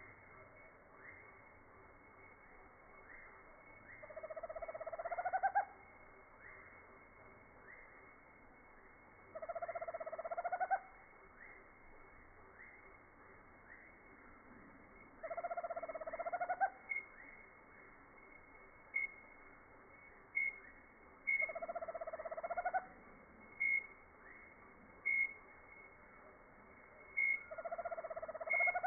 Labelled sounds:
Tropical Screech Owl (Megascops choliba)
- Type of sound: song